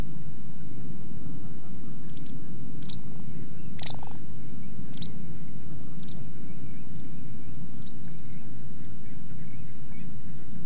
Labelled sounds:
White Wagtail (Motacilla alba)
- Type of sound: flight call
- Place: Carne, Wexford, County Wexford, Ireland
- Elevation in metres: 0
- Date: 2022-08-06 07:00